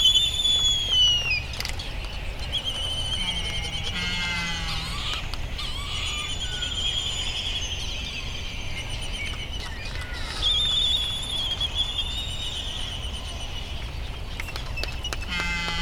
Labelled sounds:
Laysan Albatross (Phoebastria immutabilis)